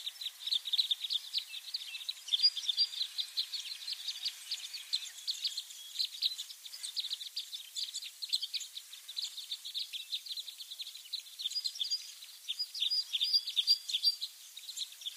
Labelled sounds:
Red Crossbill (Loxia curvirostra)